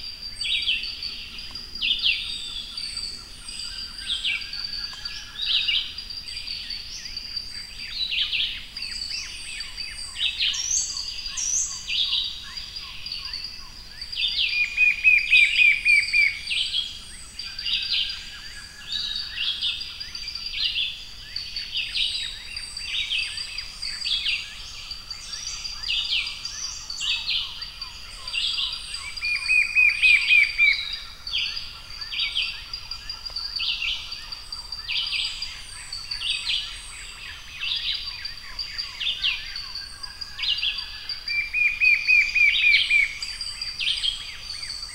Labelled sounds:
Fringe-backed Fire-eye (Pyriglena atra)
- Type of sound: song